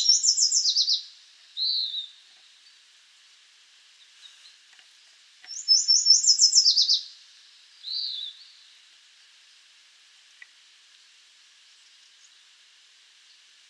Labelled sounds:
American Yellow Warbler (Setophaga aestiva)
- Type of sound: song